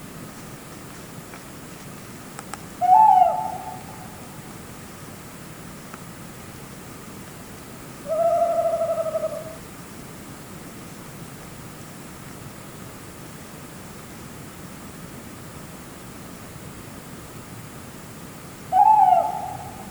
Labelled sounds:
Tawny Owl (Strix aluco)